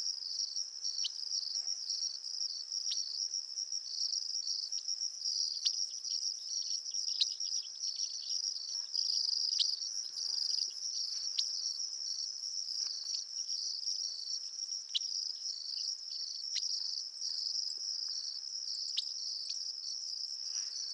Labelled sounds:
Dickcissel (Spiza americana)
- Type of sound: call